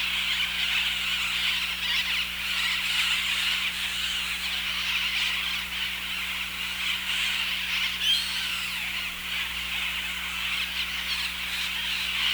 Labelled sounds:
Blue-crowned Parakeet (Thectocercus acuticaudatus)
- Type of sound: flight call